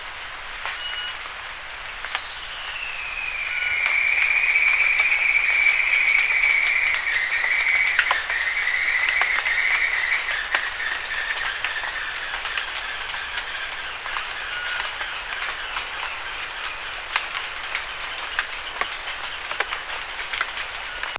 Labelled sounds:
Plain-brown Woodcreeper (Dendrocincla fuliginosa)
- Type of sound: song
- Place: Milpe reserve, Pichincha, Ecuador
- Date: 2006-02-25 16:00
- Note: ID certainty 90%. (Archiv. tape 195 side A track 37 seq. A)